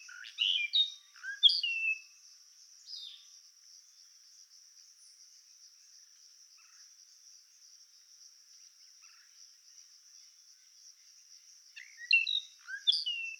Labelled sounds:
Black Catbird (Melanoptila glabrirostris)
- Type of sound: song